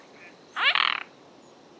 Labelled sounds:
Mute Swan (Cygnus olor)
- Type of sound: call
- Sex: male
- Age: adult
- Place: Saint-Vigor-d'Ymonville, Seine-Maritime, Normandy, MSH070, France
- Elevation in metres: 0
- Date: 2023-06-06 22:18